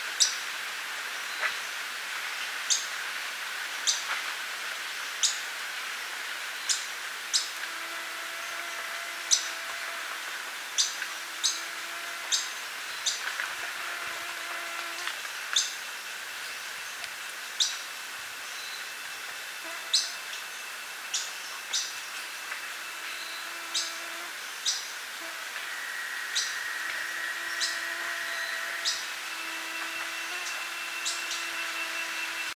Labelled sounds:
Bahia Tyrannulet (Phylloscartes beckeri)
- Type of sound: call